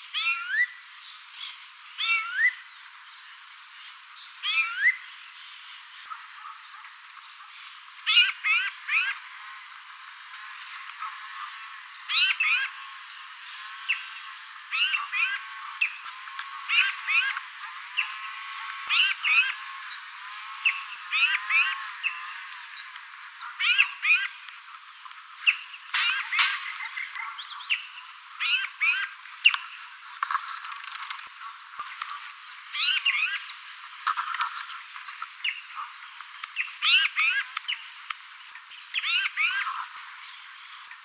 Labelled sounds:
Rufous-bellied Thrush (Turdus rufiventris)